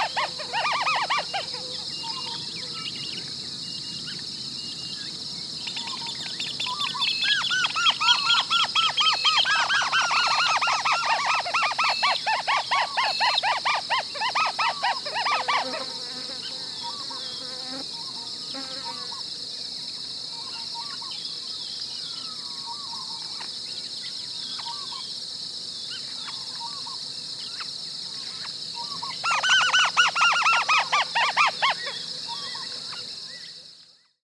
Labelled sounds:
White-browed Crake (Poliolimnas cinereus)
- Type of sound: song